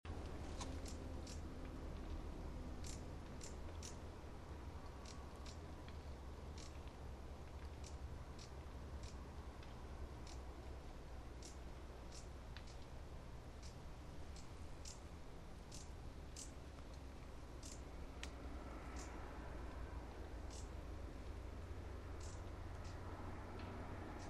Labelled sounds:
Speckled Hummingbird (Adelomyia melanogenys)
- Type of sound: call
- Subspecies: melanogenys
- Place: Carpish Tunnel track, Huanuco, Peru
- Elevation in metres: 2700
- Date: 2016-08-08 15:00